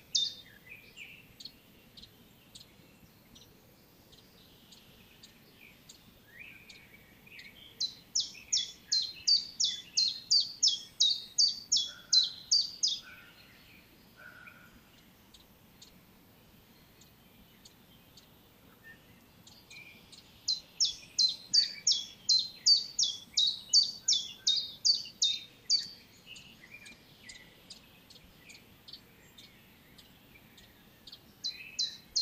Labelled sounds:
Common Chiffchaff (Phylloscopus collybita)
- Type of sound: song